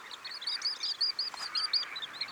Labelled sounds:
Little Stint (Calidris minuta)
- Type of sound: flight call, song
- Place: Zavkhan, Uvs, Mongolia
- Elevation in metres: 1100
- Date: 2022-09-05 18:30